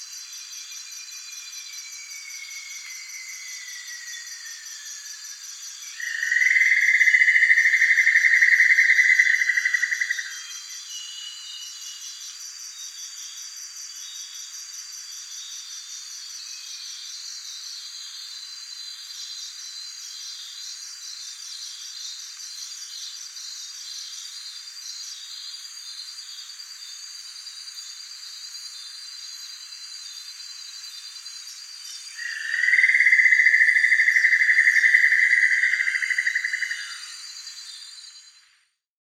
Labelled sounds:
Cinnamon-throated Woodcreeper (Dendrexetastes rufigula)
- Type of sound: song